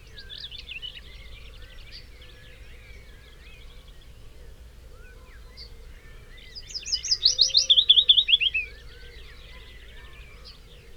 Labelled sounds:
Willow Warbler (Phylloscopus trochilus)
- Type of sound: song